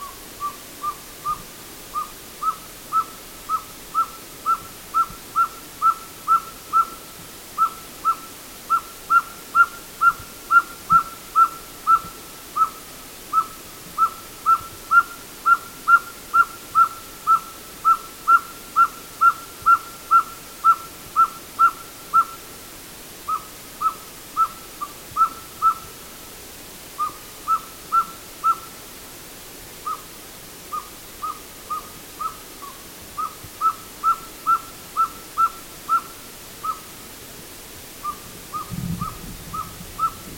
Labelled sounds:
Northern Saw-whet Owl (Aegolius acadicus)
- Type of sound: call